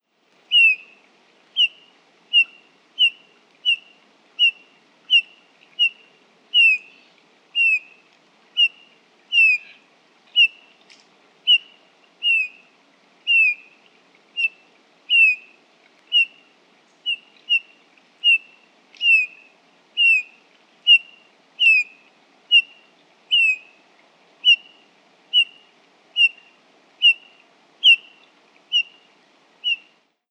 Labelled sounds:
Eurasian Bullfinch (Pyrrhula pyrrhula)
- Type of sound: call
- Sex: male
- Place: Baggböle, Umeå, Västerbottens län, Sweden
- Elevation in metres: 10
- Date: 2021-12-09 09:00